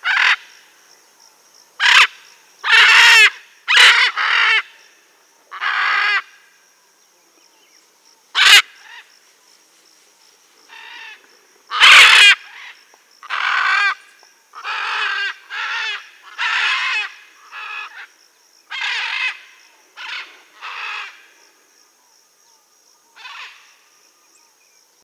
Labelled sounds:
Blue-and-yellow Macaw (Ara ararauna)
- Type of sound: flight call